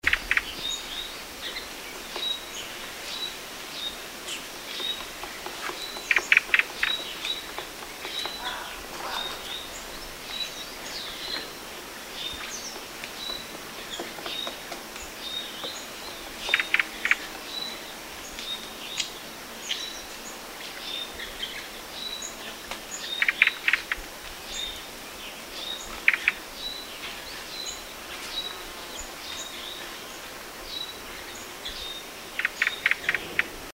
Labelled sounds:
White-browed Bush Robin (Tarsiger indicus)
- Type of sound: call
- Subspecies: indicus
- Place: Yongkola, Bhutan
- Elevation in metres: 1600
- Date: 2012-11-18 10:30
- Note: At the edge of a bamboo stand in thick understory